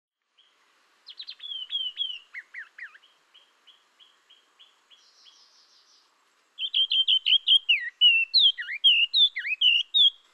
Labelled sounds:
Spot-throated Babbler (Pellorneum albiventre)
- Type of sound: song
- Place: Eagle Nest, Sessni area and lower, Arrunachal Pradesh, India
- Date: 2018-04-02 14:00